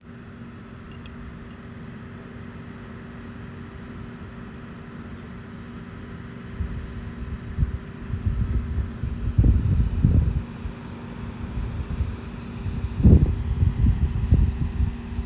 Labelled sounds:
Rustic Bunting (Emberiza rustica)
- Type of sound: call
- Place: Guishan Island, Yilan County, Taiwan Province, Taiwan
- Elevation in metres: 0
- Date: 2023-11-25 12:00